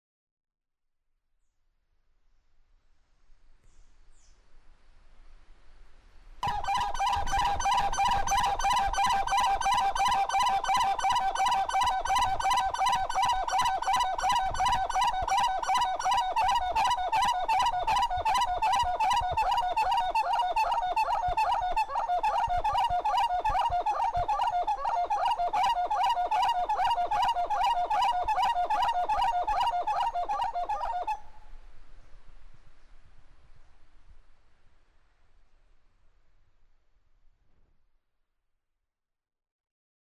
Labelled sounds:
Spot-winged Wood Quail (Odontophorus capueira)
- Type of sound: song
- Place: APA Capivari Monos, São Paulo, SP, Brazil
- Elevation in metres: 760
- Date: 2010-07-29 17:00